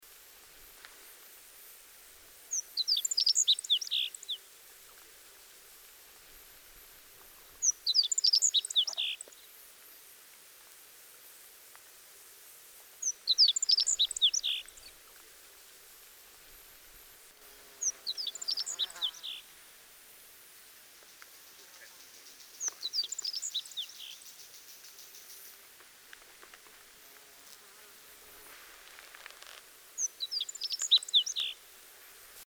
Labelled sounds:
Meadow Bunting (Emberiza cioides)
- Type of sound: song
- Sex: male
- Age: adult
- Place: Argalant, Töv, Mongolia
- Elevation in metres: 1400
- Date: 2022-08-11 17:07